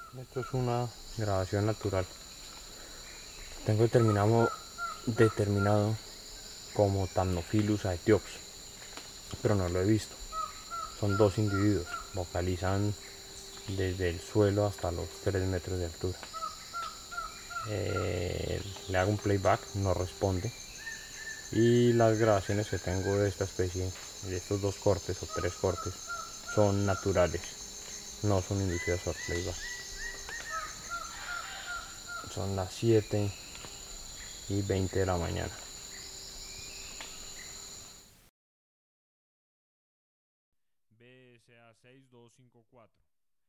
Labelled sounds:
White-shouldered Antshrike (Thamnophilus aethiops)